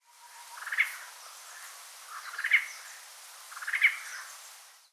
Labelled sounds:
Collared Babbler (Gampsorhynchus torquatus)
- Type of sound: call
- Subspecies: torquatus
- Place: Tambon Mae Ai, Amphoe Mae Ai, Chang Wat Chiang Mai, Thailand
- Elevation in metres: 1400
- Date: 2021-12-25 09:30